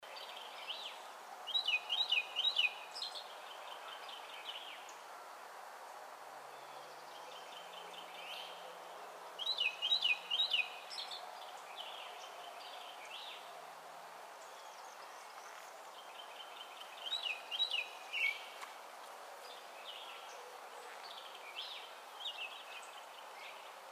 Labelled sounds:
American Robin (Turdus migratorius)
- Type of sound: imitation, song
- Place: Oxford, Lafayette County, Mississippi, United States
- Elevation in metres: 160
- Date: 2016-04-27 08:00